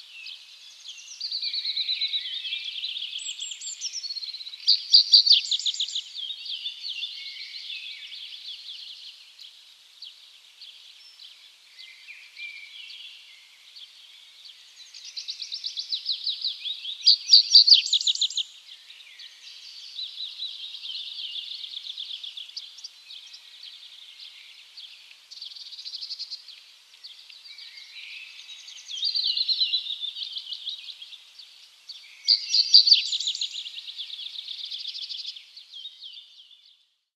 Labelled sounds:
Common Reed Bunting (Emberiza schoeniclus)
- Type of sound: song